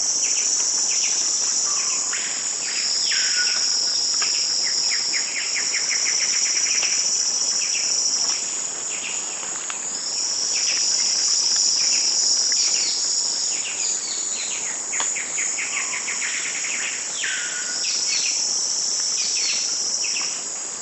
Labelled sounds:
Dugand's Antwren (Herpsilochmus dugandi)
- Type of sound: call, song
- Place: Cuyabeno National Park, Scumbios, Ecuador
- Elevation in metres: 220
- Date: 2013-05-11 10:30
- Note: In terra firme forest. Male was seen up in the trees. The double or sometimes triple chup-chup is the call and there are two songs on this cut as well